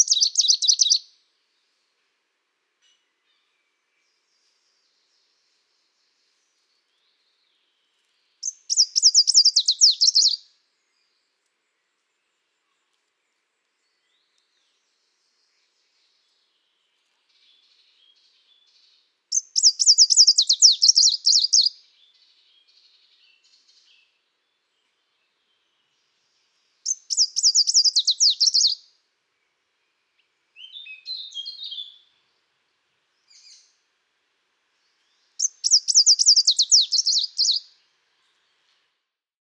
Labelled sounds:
Greenish Warbler (Phylloscopus trochiloides)
- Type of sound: song